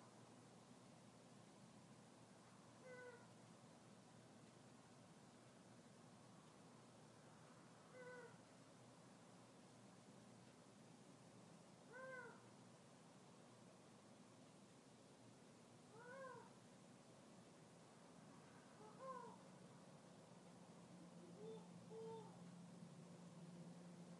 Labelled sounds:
Great Horned Owl (Bubo virginianus)
- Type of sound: call